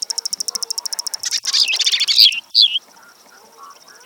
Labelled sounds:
Sickle-winged Chat (Emarginata sinuata)
- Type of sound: call
- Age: adult
- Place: Emthanjeni Local Municipality, Bo-Karoo, Northern Cape, South Africa
- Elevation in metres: 1300
- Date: 2020-10-16 15:00
- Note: Calling from fence in koppies in Karoo